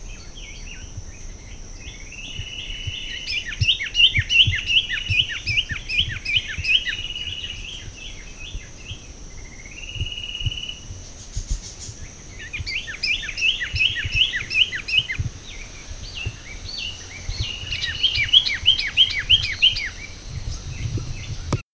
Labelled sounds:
Brown Tit-Babbler (Macronus striaticeps)
- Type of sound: song
- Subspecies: mindanensis
- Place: Paranas, Samar, Eastern Visayas, Philippines
- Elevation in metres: 140
- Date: 2016-08-06 10:30